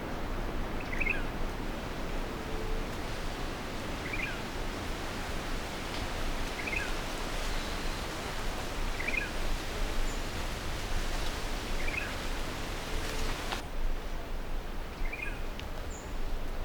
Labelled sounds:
White-bellied Wren (Uropsila leucogastra)
- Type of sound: song